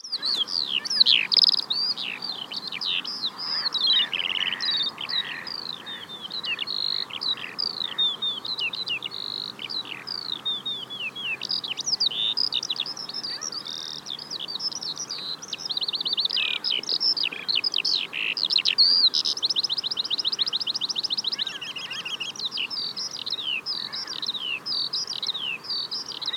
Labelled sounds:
Eurasian Skylark (Alauda arvensis)
- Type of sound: song
- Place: West Canvey Marsh, United Kingdom
- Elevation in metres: 0
- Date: 2023-04-09 09:00